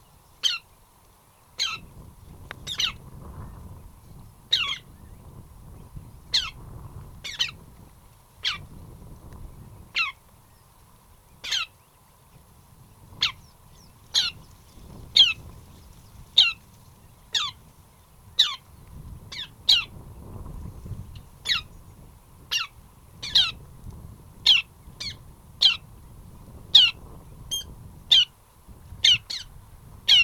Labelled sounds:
Virginia Rail (Rallus limicola)